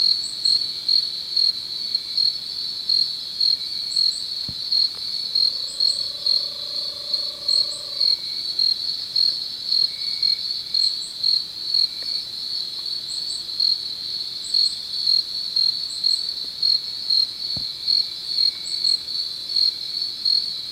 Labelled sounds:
West Peruvian Screech Owl (Megascops roboratus)
- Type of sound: song